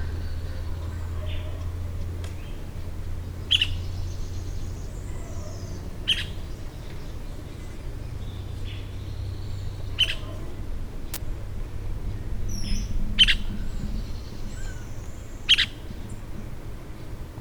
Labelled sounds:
White-spotted Woodpecker (Veniliornis spilogaster)
- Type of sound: call